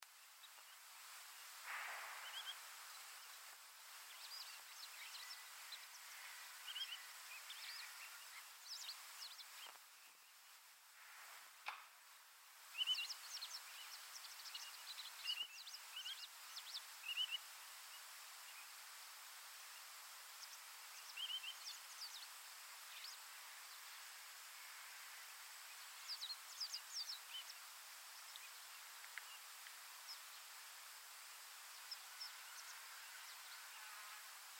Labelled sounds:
Terek Sandpiper (Xenus cinereus)
- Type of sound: call
- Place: Seocheon-gun, Chungcheongnam-do, South Korea
- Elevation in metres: 20
- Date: 2014-09-06 10:00